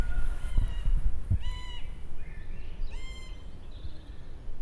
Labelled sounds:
Middle Spotted Woodpecker (Dendrocoptes medius)
- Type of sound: song
- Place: Rebigue, Haute-Garonne, Occitanie, France
- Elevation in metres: 280
- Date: 2021-02-27 10:00